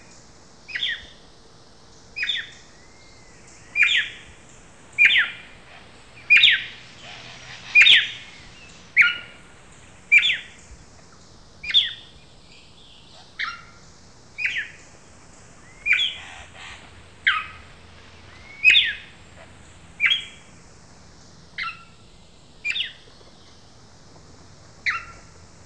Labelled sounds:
Blue-and-white Mockingbird (Melanotis hypoleucus)
- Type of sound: song
- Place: Canyon del Sumidero, Chiapas, Mexico
- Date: 1998-11-25 07:00
- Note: ID certainty 100%. (Archiv. tape 71 side A track 7 seq. A)